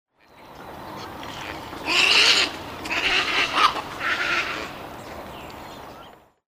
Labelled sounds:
Black-crowned Night Heron (Nycticorax nycticorax)
- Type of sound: flight call
- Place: Santee Lakes Recreation Preserve (near Santee), San Diego County, California, United States
- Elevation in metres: 100
- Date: 2018-10-27 08:58